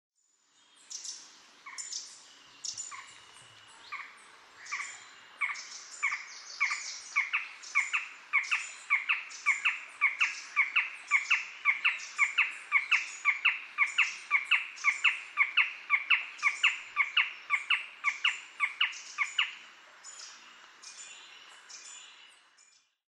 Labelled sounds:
Long-tailed Tapaculo (Scytalopus micropterus)